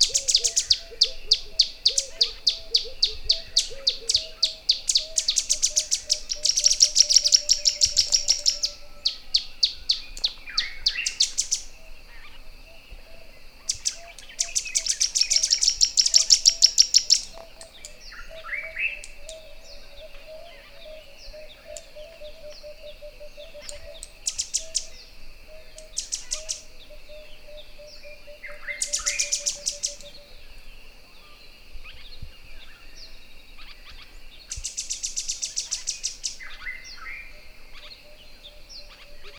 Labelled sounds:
Tawny-flanked Prinia (Prinia subflava)
- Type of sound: call